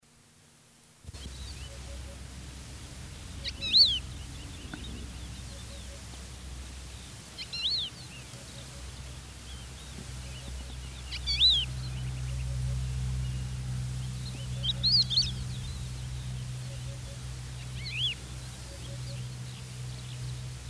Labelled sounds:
Thekla's Lark (Galerida theklae)
- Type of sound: call, song, song from perch, take-off calls
- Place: 2.8 km E of Ermita de San Frutos, Hoces del Duratón, Castilla y León, Spain
- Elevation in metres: 1034
- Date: 2014-04-08 09:15